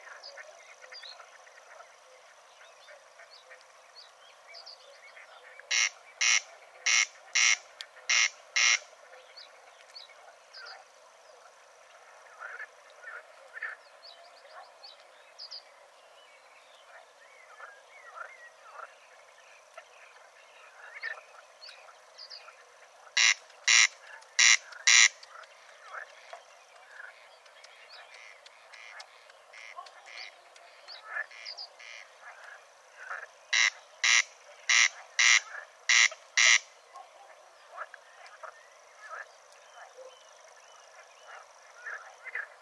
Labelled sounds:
Corn Crake (Crex crex)
- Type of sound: song